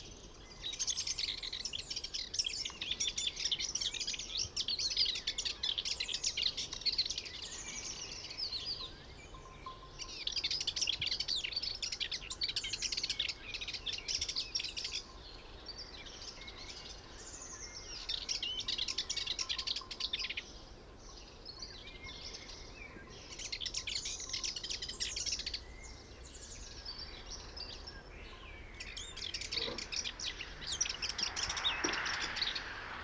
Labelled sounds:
Eastern Subalpine Warbler (Curruca cantillans)
- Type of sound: song
- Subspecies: albistriata
- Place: Lesvos, Northern Aegean, Egeo, Greece
- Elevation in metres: 50
- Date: 2016-05-28 06:00
- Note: Singing in breeding area